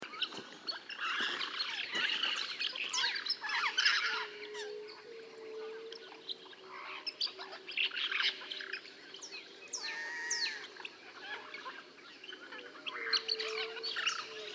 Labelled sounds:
White-fronted Amazon (Amazona albifrons)
- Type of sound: call
- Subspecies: saltuensis
- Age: adult
- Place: Las Cabras, Álamos, Sonora, Mexico
- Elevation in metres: 300
- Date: 2019-07-24 07:29
- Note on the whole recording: multiple perched pairs out of several dozen birds, with a couple of arrivals and departures of groups of four or five; interval shortened at 2:07; 1st in a series of three recordings